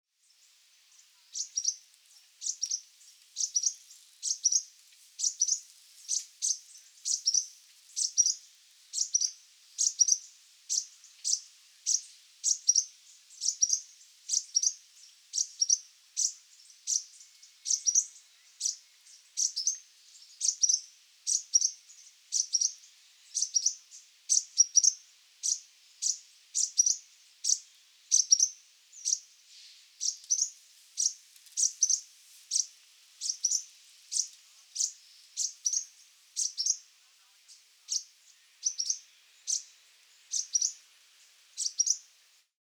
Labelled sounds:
Green-tailed Sunbird (Aethopyga nipalensis)
- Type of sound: song
- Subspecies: angkanensis
- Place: Ang Ka Summit Trail, Doi Inthanon National Park, Thailand
- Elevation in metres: 2600
- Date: 2016-02-21 16:00